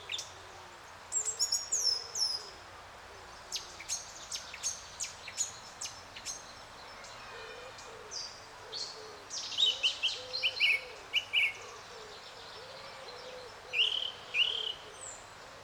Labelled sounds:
Song Thrush (Turdus philomelos)
- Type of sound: song